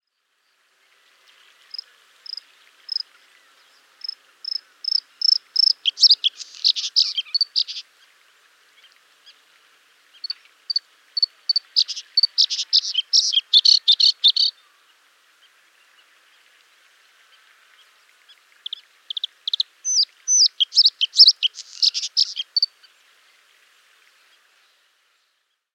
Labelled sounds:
Bluethroat (Luscinia svecica)
- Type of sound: song
- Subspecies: namnetum
- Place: Île de Ré, France
- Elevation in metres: 0
- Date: 2022-05-19 14:30